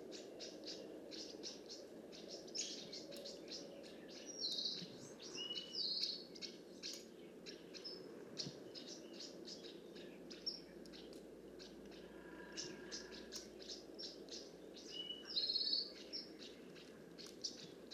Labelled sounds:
Ladder-backed Woodpecker (Dryobates scalaris)